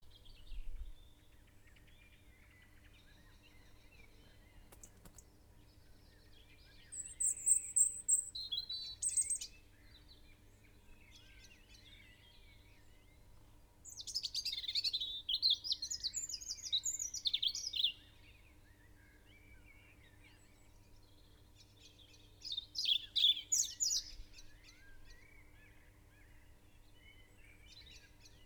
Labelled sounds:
European Robin (Erithacus rubecula)
- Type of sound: song
- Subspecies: melophilus
- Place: Ryedale District, (near Helperthorpe), North Yorkshire, England, United Kingdom
- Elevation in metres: 80
- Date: 2020-03-20 05:38